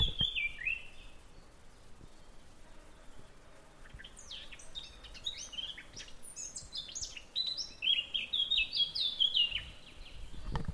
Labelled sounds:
Eurasian Blackcap (Sylvia atricapilla)
- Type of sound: song
- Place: Lurcy-Lévis, Allier, Auvergne-Rhône-Alpes, France
- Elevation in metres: 220
- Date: 2015-06-29 14:00